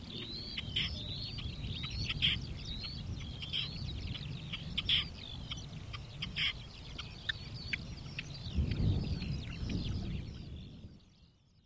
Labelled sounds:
Red-legged Partridge (Alectoris rufa)
- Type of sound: song
- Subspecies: rufa
- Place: Réserve Naturelle des Coussouls de Crau, Saint Martin de Crau, Provence, France
- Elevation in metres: 20
- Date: 2017-06-01 19:30